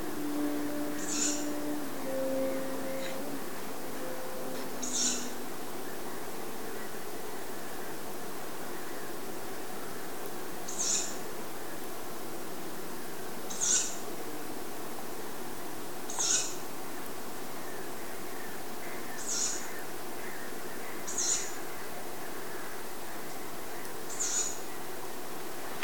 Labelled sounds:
Tawny Owl (Strix aluco)
- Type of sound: begging call